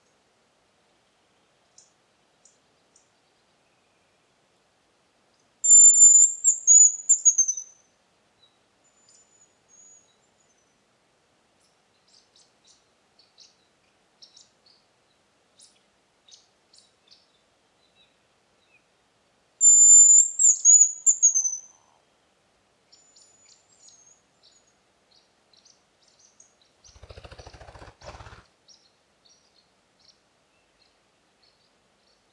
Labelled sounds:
Hazel Grouse (Tetrastes bonasia)
- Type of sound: song